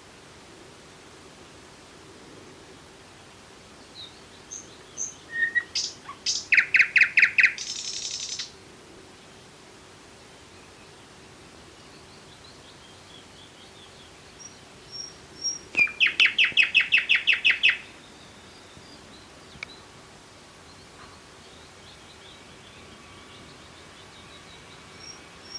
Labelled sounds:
Thrush Nightingale (Luscinia luscinia)
- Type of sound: song